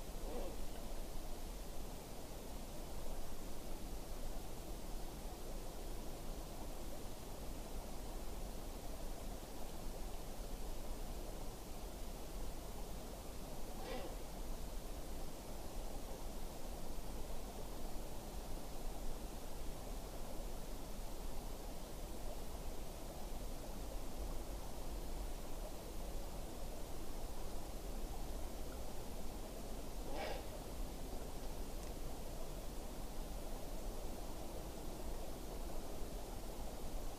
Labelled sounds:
Eurasian Eagle-Owl (Bubo bubo)